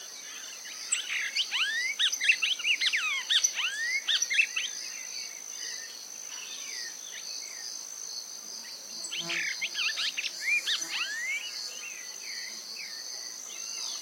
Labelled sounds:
Red-crested Cardinal (Paroaria coronata)
- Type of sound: call
- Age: adult, uncertain
- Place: Inajá, State of Paraná, Brazil
- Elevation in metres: 280
- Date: 2021-10-18 17:00